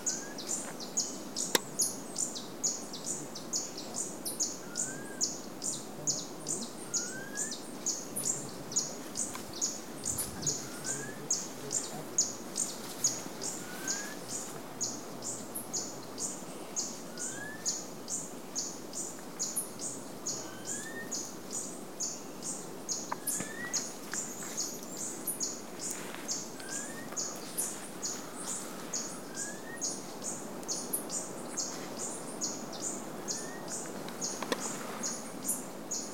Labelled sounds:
Lesser Violetear (Colibri cyanotus)
- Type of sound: song